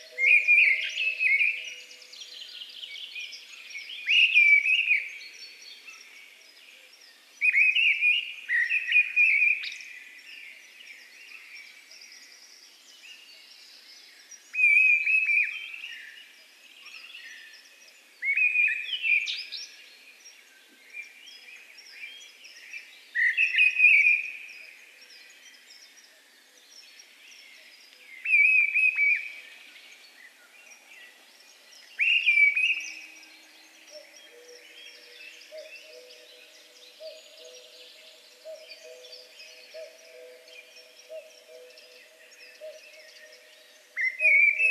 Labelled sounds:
Mistle Thrush (Turdus viscivorus)
- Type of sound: song